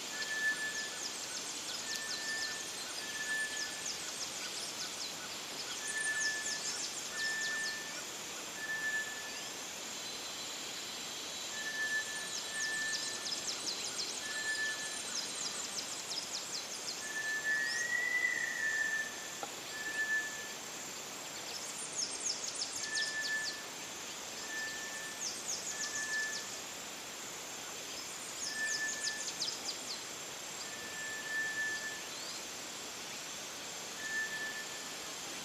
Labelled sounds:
Cinereous Tinamou (Crypturellus cinereus)
- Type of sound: song